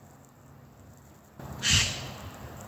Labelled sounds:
Eurasian Jay (Garrulus glandarius)
- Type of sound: call
- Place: Gmina Włoszakowice (near Włoszakowice), Powiat leszczyński, Wielkopolskie, Poland
- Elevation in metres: 110
- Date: 2022-10-30 09:00